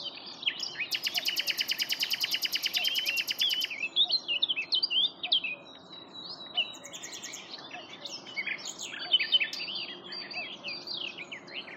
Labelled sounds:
Common Nightingale (Luscinia megarhynchos)
- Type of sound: song